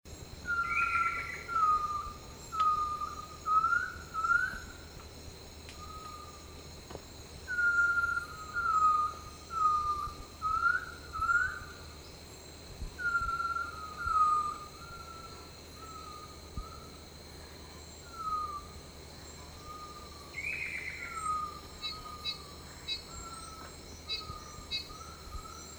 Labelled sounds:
Tawny-faced Quail (Rhynchortyx cinctus)
- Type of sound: song
- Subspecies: australis
- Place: 30km SE San Lorenzo, Esmeraldas, Ecuador
- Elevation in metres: 120
- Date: 1997-07-26 18:25
- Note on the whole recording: Low in understory for forest. Not seen; response to whistled imitation?